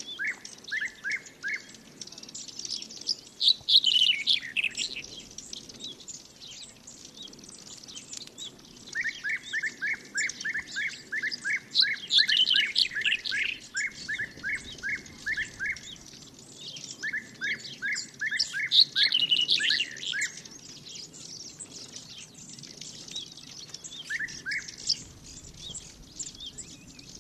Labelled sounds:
Red-headed Bunting (Emberiza bruniceps)